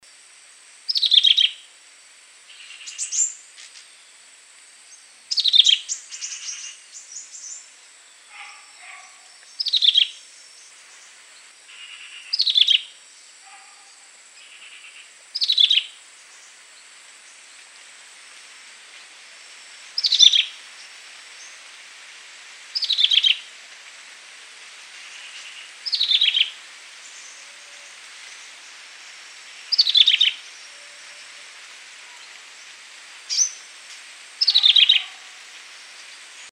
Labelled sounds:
Yellow-bellied Prinia (Prinia flaviventris)
- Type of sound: song
- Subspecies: halistona
- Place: Bawolato, Nias Regency, North Sumatra, Indonesia
- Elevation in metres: 10
- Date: 2019-08-29 09:54